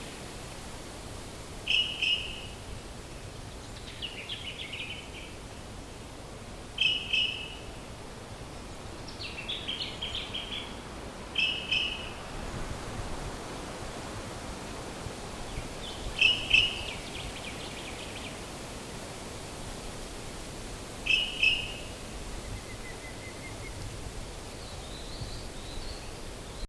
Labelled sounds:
Grey Currawong (Strepera versicolor)